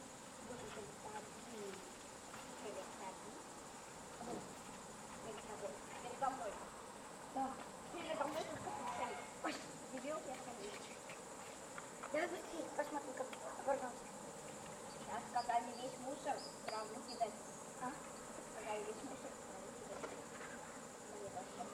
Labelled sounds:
Common Swift (Apus apus)
- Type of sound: call